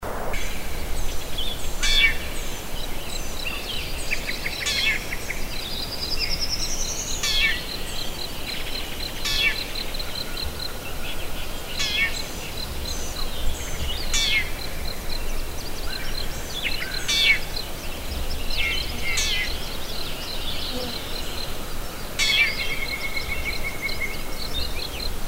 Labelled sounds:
Yellow-breasted Chat (Icteria virens)
- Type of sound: call
- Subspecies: virens
- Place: Talladega National Forest, Munford, Alabama, United States
- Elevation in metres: 100
- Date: 2009-05-09